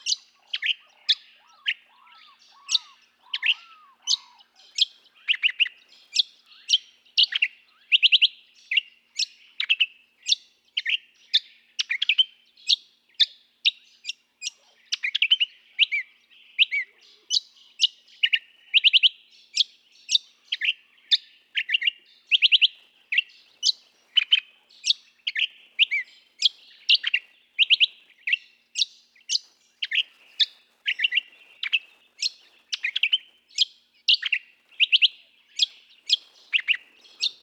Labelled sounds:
Brown Honeyeater (Lichmera indistincta)
- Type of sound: song